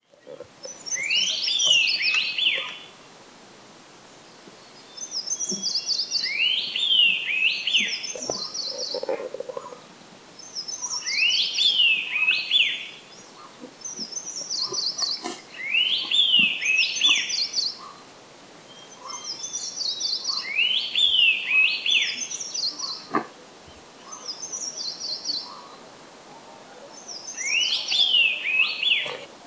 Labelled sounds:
Vietnamese Cutia (Cutia legalleni)
- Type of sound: song
- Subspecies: legalleni
- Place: Lạc Dương, Lâm Đồng, Vietnam
- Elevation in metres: 1600
- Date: 2016-03-22 11:50